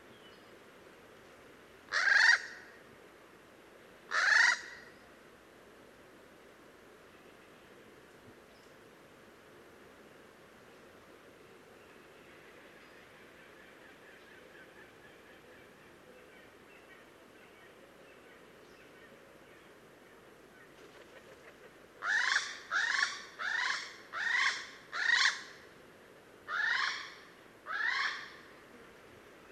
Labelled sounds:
White-necked Crow (Corvus leucognaphalus)
- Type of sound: call